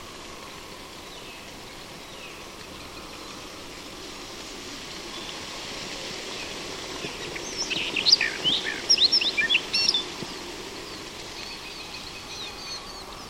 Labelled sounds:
Barred Warbler (Curruca nisoria)
- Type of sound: song, wing clapping
- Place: Kökar, Archipelago, Finland
- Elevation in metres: 0
- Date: 2017-07-02 11:00